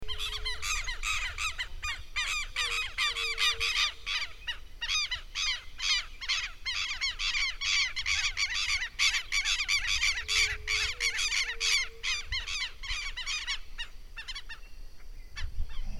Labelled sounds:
Southern Lapwing (Vanellus chilensis)
- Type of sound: call
- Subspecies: lampronotus
- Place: Forestal Belga (Cruce Caballero), San Pedro, Misiones, Argentina
- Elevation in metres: 420
- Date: 2019-10-21 10:00
- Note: BLL537-18 "AVES ARGENTINAS/AOP Inventario Fauna"